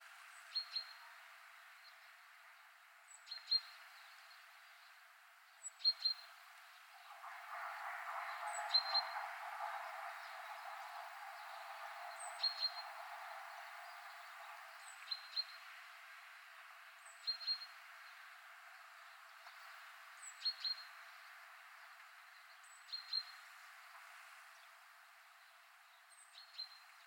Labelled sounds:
Great Tit (Parus major)
- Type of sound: song
- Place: Bobingen / Schwettinger -in Bayern, Germany
- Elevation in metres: 516
- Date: 2021-02-12